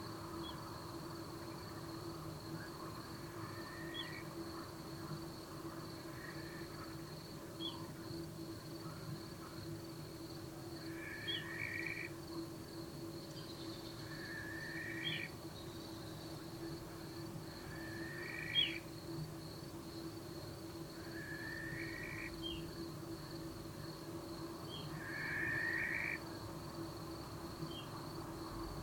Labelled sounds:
Little Ringed Plover (Charadrius dubius)
- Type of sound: flight call, nocturnal flight call
- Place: Coudray, Mayenne, Pays de la Loire, France
- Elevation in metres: 70
- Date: 2021-06-09 05:00